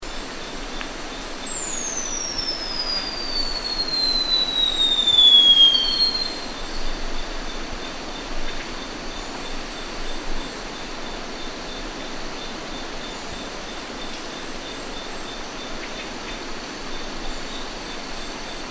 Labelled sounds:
Sharpbill (Oxyruncus cristatus)
- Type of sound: canto
- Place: Mata do Passarinho, Macarani-BA, Bahia, Brazil
- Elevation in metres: 680
- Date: 2016-09-08 15:05
- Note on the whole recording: perch-height:25m; distance to observer:23m; habitat:Mata Atlântica; recorder:Sony PCM-M10; microphone:Sennheiser ME-066; volume setting:7.; weather:Ensolarado